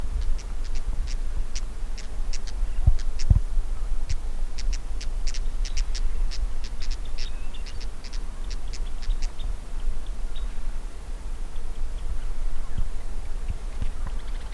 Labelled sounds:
Chestnut-collared Swift (Streptoprocne rutila)
- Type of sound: flight call
- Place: Canaan - Ratachal 1, Peru
- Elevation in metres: 2100
- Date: 2022-07-11 08:30
- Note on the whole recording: a group of about 10 birds